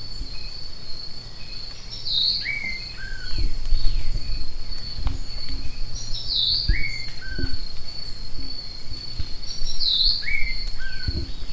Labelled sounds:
White-breasted Wood Wren (Henicorhina leucosticta)
- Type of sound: song